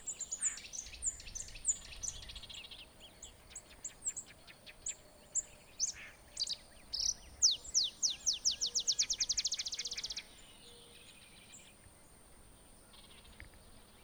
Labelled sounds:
Botteri's Sparrow (Peucaea botterii)
- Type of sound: song